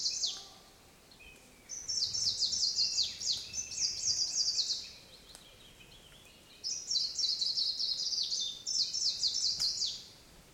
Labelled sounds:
Greenish Warbler (Phylloscopus trochiloides)
- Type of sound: song